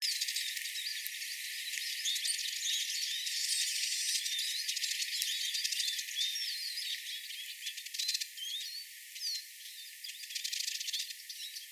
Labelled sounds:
Eurasian Siskin (Spinus spinus)
- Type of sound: call, song
- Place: Urzhumka, Zvenigovsky District, Mari El Republic, Russian Federation
- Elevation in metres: 60
- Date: 2014-03-30 10:00